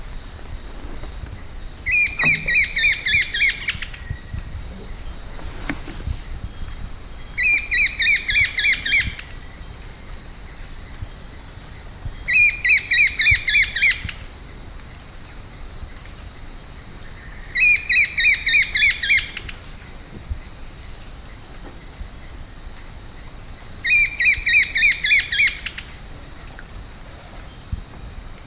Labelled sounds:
Rusty-backed Spinetail (Cranioleuca vulpina)
- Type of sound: call
- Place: Anavilhanas Archipelago, Amazonas, Brazil
- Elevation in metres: 10
- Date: 2016-05-14 06:30